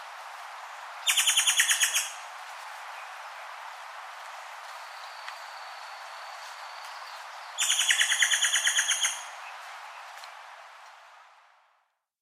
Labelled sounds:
Giant Antshrike (Batara cinerea)
- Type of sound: call
- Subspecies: cinerea
- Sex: female
- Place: Serra dos Orgaos National Park. Teresopolis, Brazil
- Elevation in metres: 1400
- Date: 2015-11-03 13:00